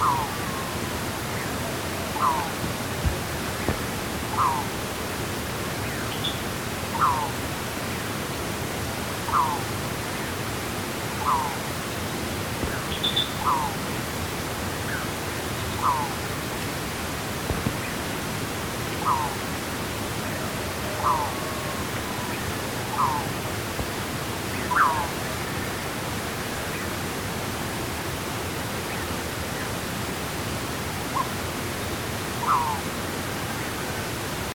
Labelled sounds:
Pauraque (Nyctidromus albicollis)
- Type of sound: song